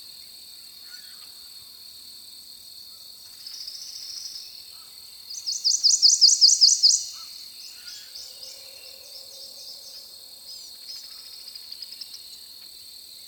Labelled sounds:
Prothonotary Warbler (Protonotaria citrea)
- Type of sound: song